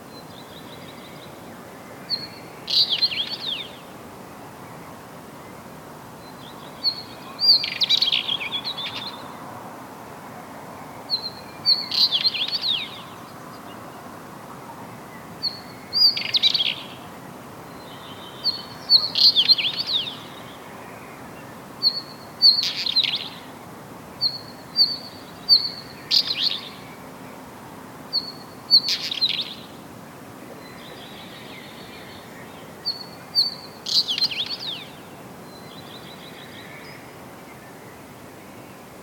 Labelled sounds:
Northern Wheatear (Oenanthe oenanthe)
- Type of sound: song
- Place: Kuressaare, Saaremaa Parish, Saare maakond, Estonia
- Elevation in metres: 10
- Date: 2020-05-30 03:01
- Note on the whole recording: Up in the roof every night in last few weeks. Did'nt heard similar at daytime